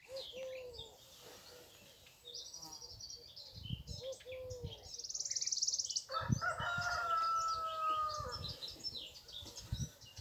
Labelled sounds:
Wood Warbler (Phylloscopus sibilatrix)
- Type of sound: song
- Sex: male
- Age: adult
- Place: Nord, France
- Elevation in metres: 60
- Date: 2020-04-27 13:00